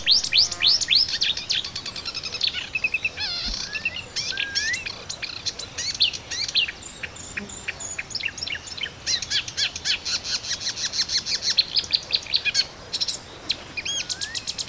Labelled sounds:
Marsh Warbler (Acrocephalus palustris)
- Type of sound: song
- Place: Kalmthout, Antwerpen, Vlaanderen, Belgium
- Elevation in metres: 10
- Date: 2019-06-23 00:00